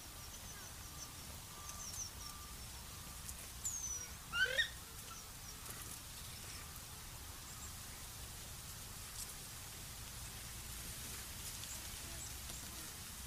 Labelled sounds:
African Reed Warbler (Acrocephalus baeticatus)